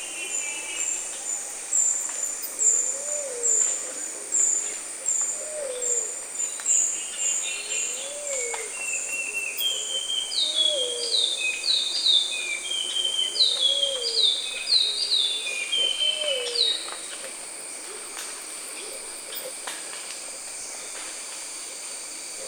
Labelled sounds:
Yellow-bellied Gerygone (Gerygone chrysogaster)
- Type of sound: song